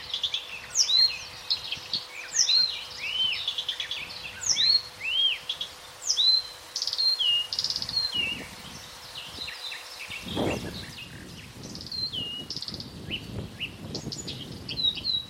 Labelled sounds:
Blyth's Reed Warbler (Acrocephalus dumetorum)
- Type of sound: song